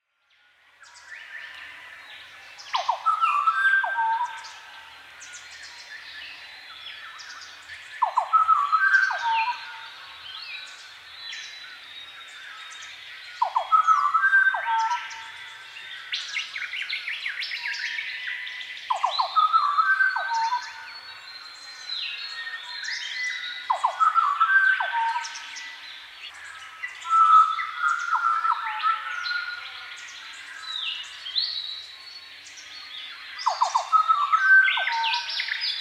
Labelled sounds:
Pied Butcherbird (Cracticus nigrogularis)
- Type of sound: song
- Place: Nyngan, New South Wales, Australia
- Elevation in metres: 180
- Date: 2015-10-12 08:00